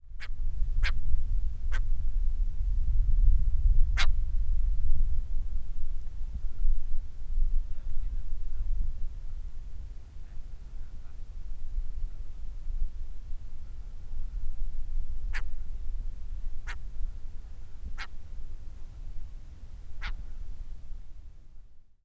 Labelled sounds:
Caspian Tern (Hydroprogne caspia)
- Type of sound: flight call
- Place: Sharma, Duba, Tabuk Province, Saudi Arabia
- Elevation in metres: 0
- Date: 2023-03-28 09:00